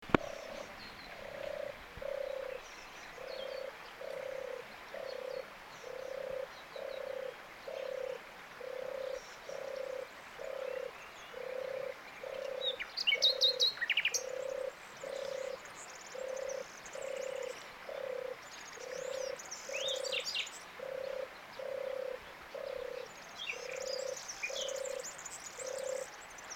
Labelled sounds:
European Turtle Dove (Streptopelia turtur)
- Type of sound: song
- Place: L'horta de Godella (near Godella), Valencia, Comunidad Valenciana, Spain
- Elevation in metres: 30
- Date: 2021-05-31 18:00